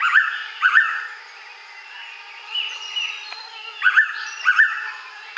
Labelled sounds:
Blue-winged Pitta (Pitta moluccensis)
- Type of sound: call
- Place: Phu Foi Lom, National Park, Tambon Thap Kung, Amphoe Nong Saeng, Chang Wat Udon Thani, Thailand
- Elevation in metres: 650
- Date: 2018-05-02 09:30